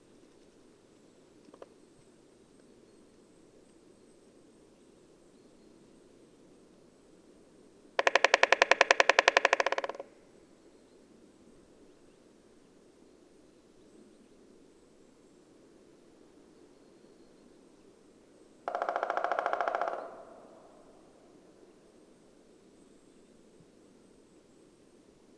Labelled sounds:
Eurasian Three-toed Woodpecker (Picoides tridactylus)
- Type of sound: drumming